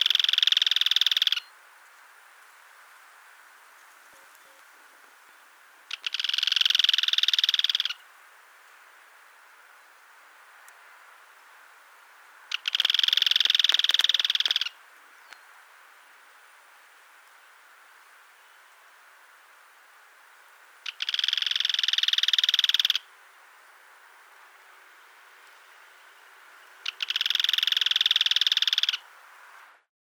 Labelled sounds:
Yellow-chinned Spinetail (Certhiaxis cinnamomeus)
- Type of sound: song